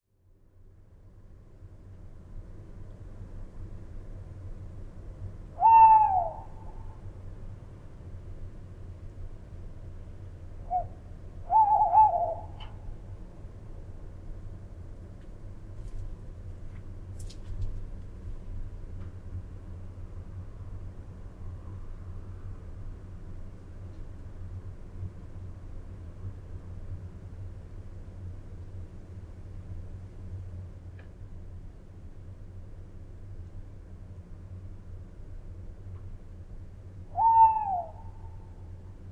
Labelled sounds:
Tawny Owl (Strix aluco)
- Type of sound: song
- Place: Taberg station, Jönköping, Jönköpings län, Sweden
- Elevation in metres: 220
- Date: 2019-05-25 23:30